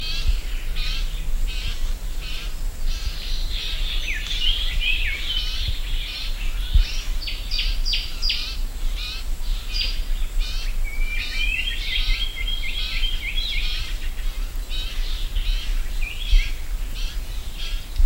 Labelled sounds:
Common Iora (Aegithina tiphia)
- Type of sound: begging call
- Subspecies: scapularis
- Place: Rawa Danau, Padarincang, Serang, Banten, Indonesia
- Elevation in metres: 90
- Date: 1988-09-22 11:53